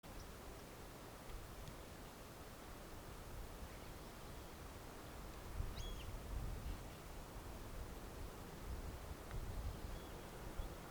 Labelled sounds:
Eurasian Oystercatcher (Haematopus ostralegus)
- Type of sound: flight call
- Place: Lerik, Ardabil Province, Azerbaijan
- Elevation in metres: 2200
- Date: 2019-04-07 22:00